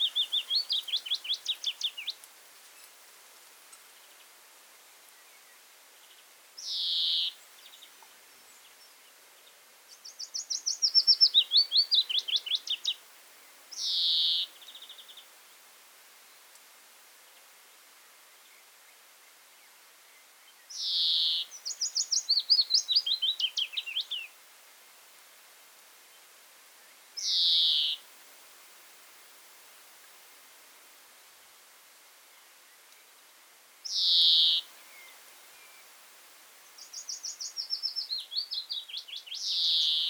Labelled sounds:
European Greenfinch (Chloris chloris)
- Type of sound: song